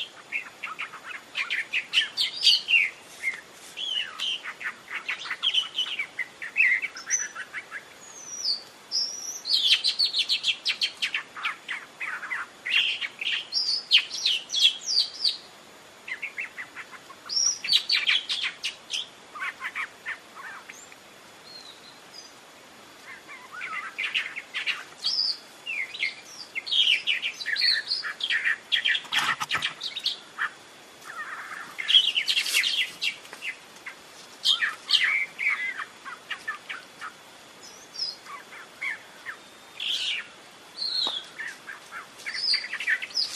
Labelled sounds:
Long-tailed Mockingbird (Mimus longicaudatus)